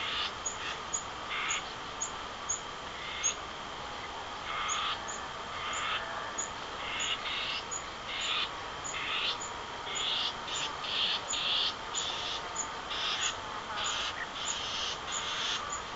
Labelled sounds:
Common Whitethroat (Curruca communis)
- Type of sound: alarm call